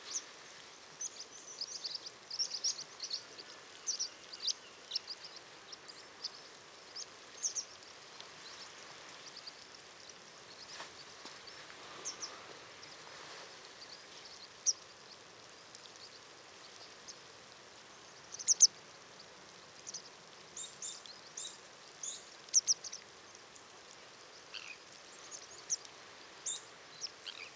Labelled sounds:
Grey Wagtail (Motacilla cinerea)
- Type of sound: flight call
- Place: Île-de-Sein, Finistère, Bretagne, France
- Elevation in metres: 0
- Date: 2019-10-12 09:00